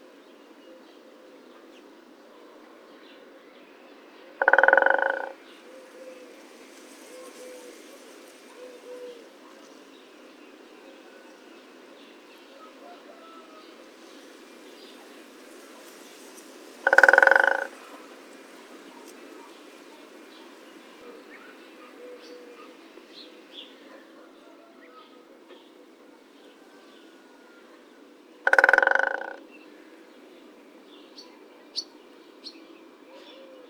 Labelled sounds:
Syrian Woodpecker (Dendrocopos syriacus)